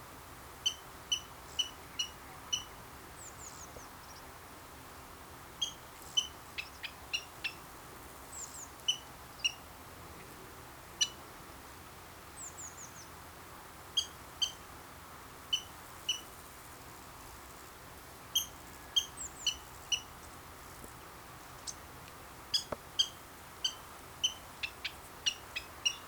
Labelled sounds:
Water Rail (Rallus aquaticus)
- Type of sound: call